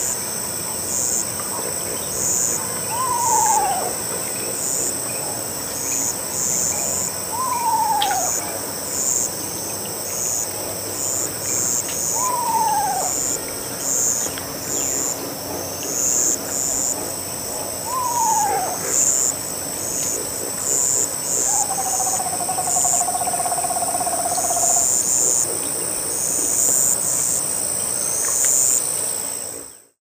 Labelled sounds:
Eastern Screech Owl (Megascops asio)
- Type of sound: song